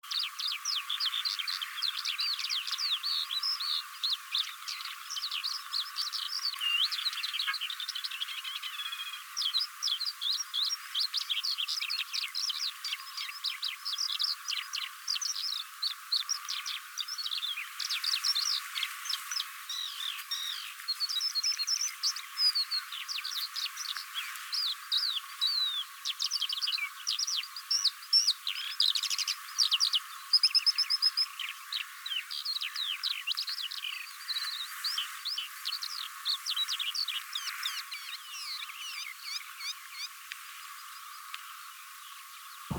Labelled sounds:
White-winged Lark (Alauda leucoptera)
- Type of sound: song
- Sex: male
- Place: Yrgyz District, Aktobe, Kazakhstan
- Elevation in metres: 120
- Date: 2014-05-17 06:30